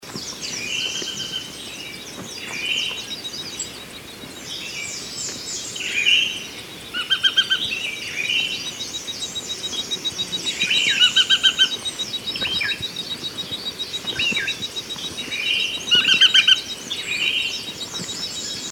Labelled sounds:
Narino Tapaculo (Scytalopus vicinior)
- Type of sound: scold
- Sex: male
- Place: Pichincha: turnoff to Mindo, Ecuador
- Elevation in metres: 1700
- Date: 1990-12-02 06:00